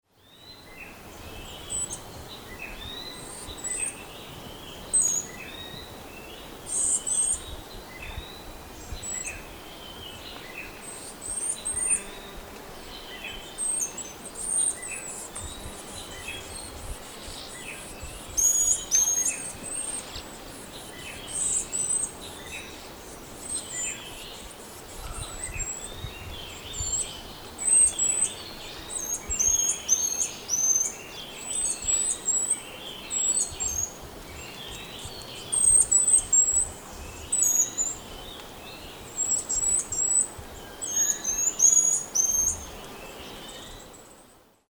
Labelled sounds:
White-tailed Tyrannulet (Mecocerculus poecilocercus)
- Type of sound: begging call, song
- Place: Napo: 'Cabañas San Isidro', 1-2 km SW Cosanga, Ecuador
- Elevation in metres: 2050
- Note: Moore et al. 2013: Bird Sounds of Ecuador DVD Adult and young